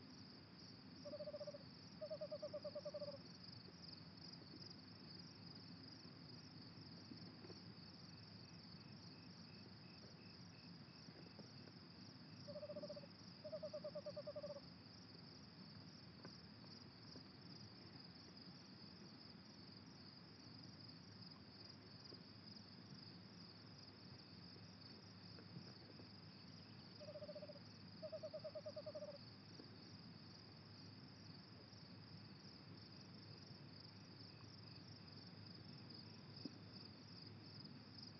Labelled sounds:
Western Screech Owl (Megascops kennicottii)
- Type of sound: song